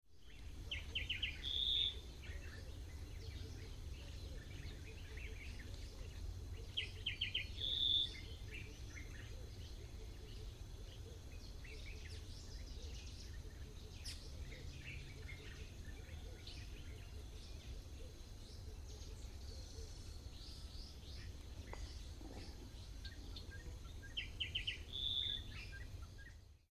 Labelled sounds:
African Yellow Warbler (Iduna natalensis)
- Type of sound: song
- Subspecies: massaica
- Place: Maruri, Nairobi, Kenya
- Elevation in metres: 1800
- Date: 2008-05-01 06:55